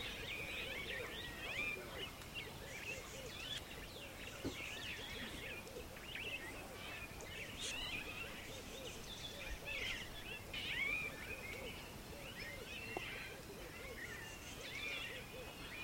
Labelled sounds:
Violet-backed Starling (Cinnyricinclus leucogaster)
- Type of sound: song
- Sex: female, male
- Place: Ol Pajeta Conservancy, Laikipia, Kenya
- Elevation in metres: 1800
- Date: 2015-05-02 08:00
- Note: At least 100 indivuals in Lodge area, both males and females